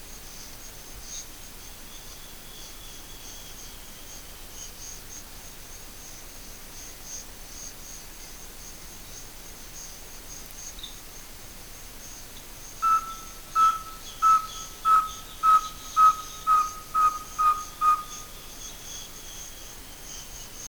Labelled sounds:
Rusty-belted Tapaculo (Liosceles thoracicus)